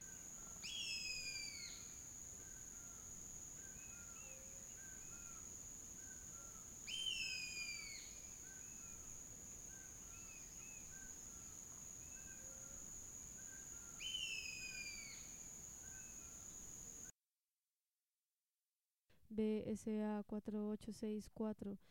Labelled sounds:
Grey-lined Hawk (Buteo nitidus)
- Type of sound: call
- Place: SFF Los Colorados, San Juan de Nepomuceno, Bolívar, Colombia
- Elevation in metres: 300
- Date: 1996-08-01